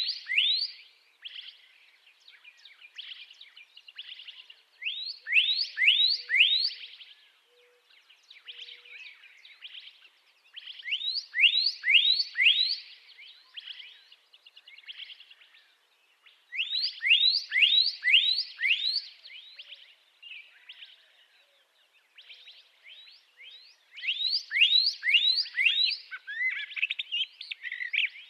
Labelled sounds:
Pyrrhuloxia (Cardinalis sinuatus)
- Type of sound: song